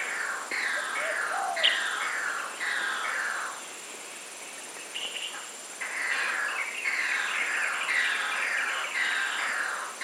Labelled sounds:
Plain Bush-hen (Amaurornis olivacea)
- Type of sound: song